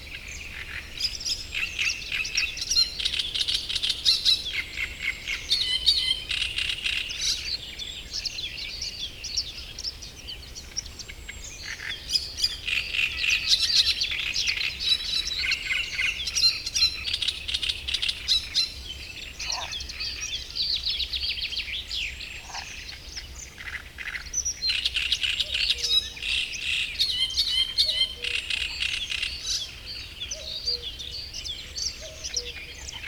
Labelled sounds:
Great Reed Warbler (Acrocephalus arundinaceus)
- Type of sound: song